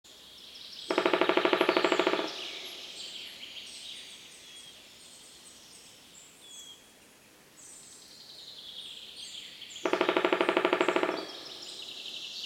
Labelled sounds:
Eurasian Three-toed Woodpecker (Picoides tridactylus)
- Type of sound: drumming
- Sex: male
- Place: Häädemeeste Parish, Pärnu County, Estonia
- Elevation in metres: 20
- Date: 2014-05-22 07:00